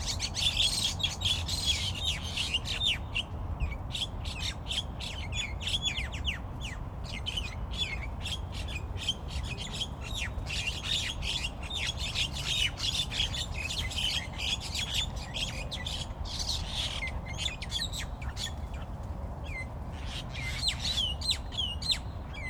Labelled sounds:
Vinous-breasted Starling (Acridotheres burmannicus)